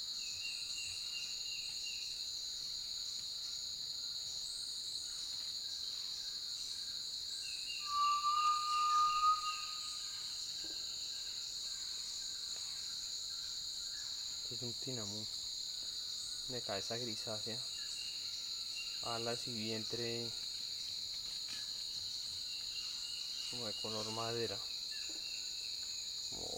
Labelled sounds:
Cinereous Tinamou (Crypturellus cinereus)
- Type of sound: song